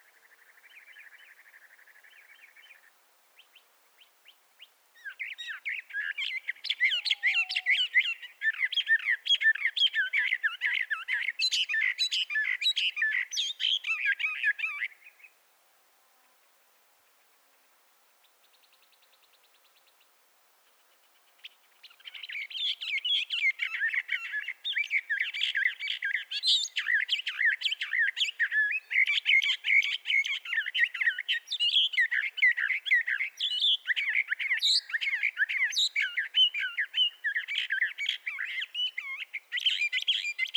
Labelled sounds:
Bendire's Thrasher (Toxostoma bendirei)
- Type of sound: song